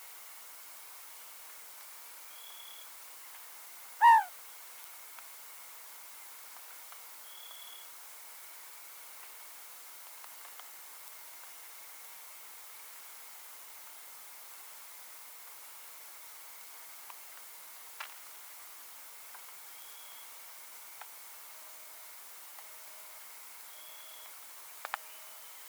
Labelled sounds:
Long-whiskered Owlet (Xenoglaux loweryi)
- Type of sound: song